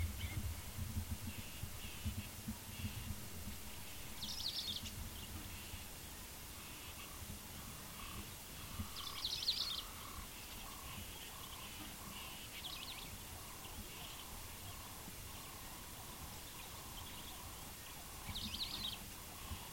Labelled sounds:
White-throated Canary (Crithagra albogularis)
- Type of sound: song
- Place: Grahamstown, Western District, Eastern Cape, South Africa
- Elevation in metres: 360
- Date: 2015-06-06 11:00
- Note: Bird seen singing from a wire fence by the roadside